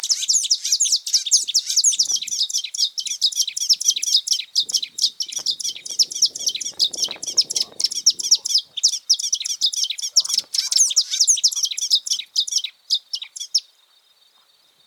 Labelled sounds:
Long-tailed Reed Finch (Donacospiza albifrons)
- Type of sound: call
- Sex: female, male
- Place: Santo André, Santo André, São Paulo, Brazil
- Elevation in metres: 750
- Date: 2019-08-10 07:30